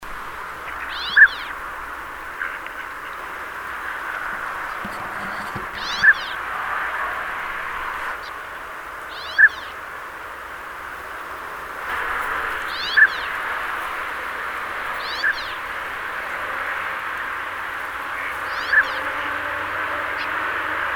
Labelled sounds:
Northern Pintail (Anas acuta)
- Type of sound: call, song
- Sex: male
- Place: Nieporęt, Legionowo County, Mazowieckie, Poland
- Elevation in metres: 80
- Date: 2011-02-13 12:00